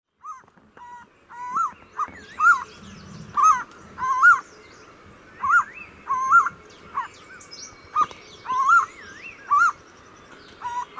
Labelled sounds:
Striated Laughingthrush (Grammatoptila striata)
- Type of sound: song
- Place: Lama Camp, near Eaglenest WLS, Arunachal Pradesh, India
- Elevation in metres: 2400
- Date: 2019-04-22 05:00